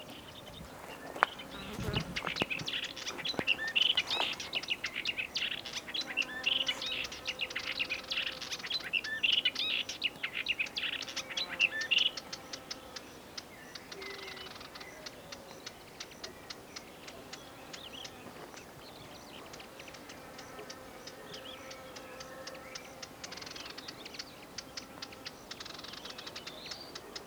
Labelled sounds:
Upcher's Warbler (Hippolais languida)
- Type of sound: song
- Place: Türkoğlu, Kahramanmaraş, Turkey
- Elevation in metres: 500
- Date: 2023-05-09 15:00